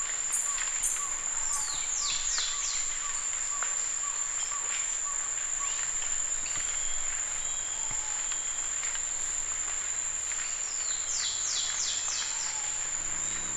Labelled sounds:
Russet Antshrike (Thamnistes anabatinus)
- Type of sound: song